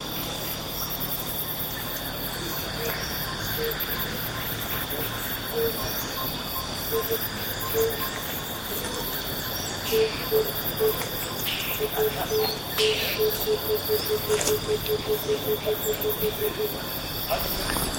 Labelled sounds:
Tambourine Dove (Turtur tympanistria)
- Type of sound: song
- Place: Buhoma, Bwindi Impenetrable Forest, Uganda
- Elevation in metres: 1500
- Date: 2013-02-20 11:00